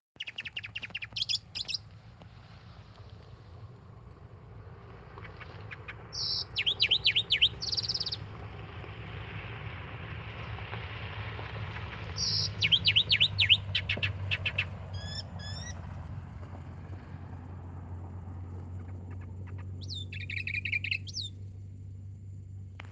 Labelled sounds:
Chilean Mockingbird (Mimus thenca)
- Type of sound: song
- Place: Minas, Neuquén, Argentina
- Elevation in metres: 1300
- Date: 2018-01-17 09:30
- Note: En un arbustal bajo al lado de una forestación de pinos. 4 individuos. Realicé playback desde el borde de la forestación y volaron inmediatamente desde el arbustal hacia los pinos. La grabación no es muy buena porque la hice con el whatsapp del teléfono celular